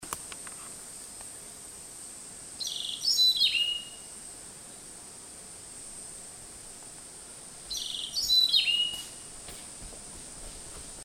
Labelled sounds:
Black-headed Nightingale-Thrush (Catharus mexicanus)
- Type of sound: song
- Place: Montaña La Estrechura o Crudeza, Guata, Olancho, Honduras
- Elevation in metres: 1400
- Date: 2013-05-03 07:00